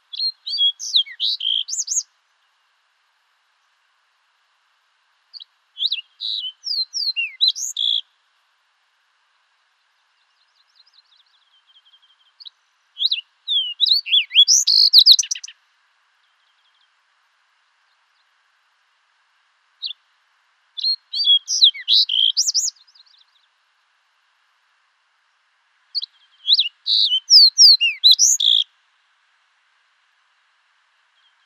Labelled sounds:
Slate-colored Fox Sparrow (Passerella schistacea)